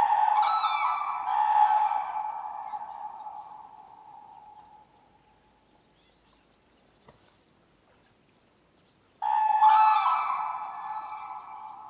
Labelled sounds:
Common Crane (Grus grus)
- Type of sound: call